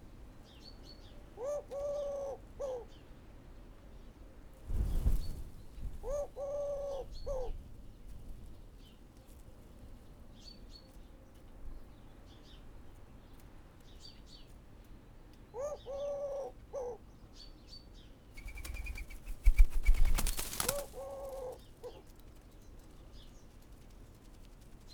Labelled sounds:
Eurasian Collared Dove (Streptopelia decaocto)